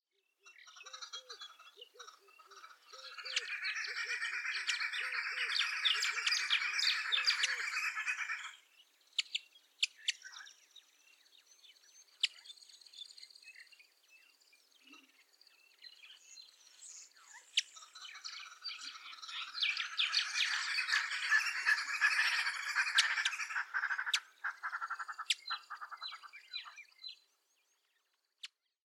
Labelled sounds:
Green Wood Hoopoe (Phoeniculus purpureus)
- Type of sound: flight call
- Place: Pomfret (near Bray), Bophirima, North West, South Africa
- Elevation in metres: 1000
- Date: 2022-04-12 08:00